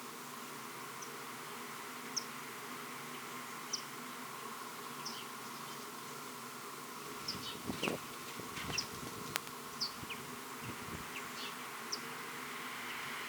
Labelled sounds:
Yellowhammer (Emberiza citrinella)
- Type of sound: call, flight call
- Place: Arrondissement de Lodève (near Saint-Maurice-Navacelles), Hérault, Occitanie, France
- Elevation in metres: 600
- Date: 2023-12-03 07:58